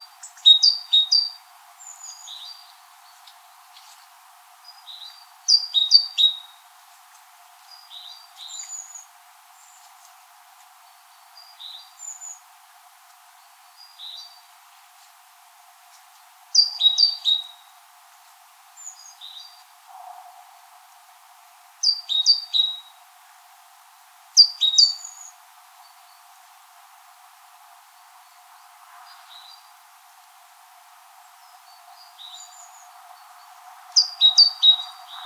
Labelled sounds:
Great Tit (Parus major)
- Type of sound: call, song
- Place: Augsburg, Hugenotten Weg, (Ost), Germany
- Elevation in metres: 490
- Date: 2013-01-14 09:00
- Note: in mixed forest by an open areal